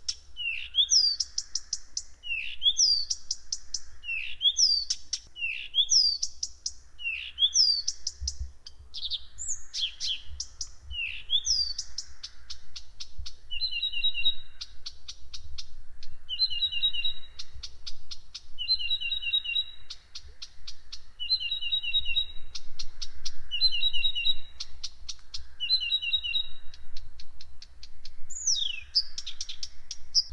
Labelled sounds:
Blyth's Reed Warbler (Acrocephalus dumetorum)